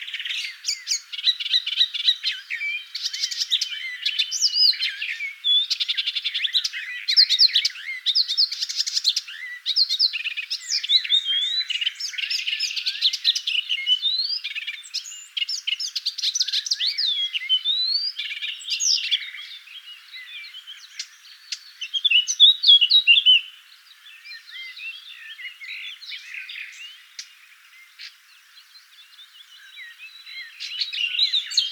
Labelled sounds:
Icterine Warbler (Hippolais icterina)
- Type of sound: song